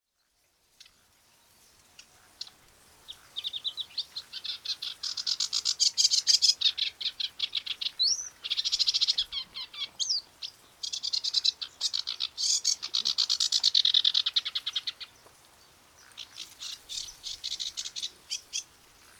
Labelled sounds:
Sedge Warbler (Acrocephalus schoenobaenus)
- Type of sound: song
- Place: Sentina Natural Regional Reserve, San Benedetto del Tronto, AP, Italy
- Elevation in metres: 0
- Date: 2024-04-28 12:00